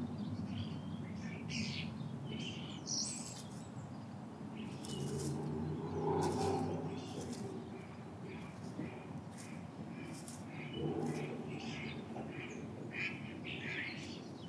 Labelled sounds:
Common Starling (Sturnus vulgaris)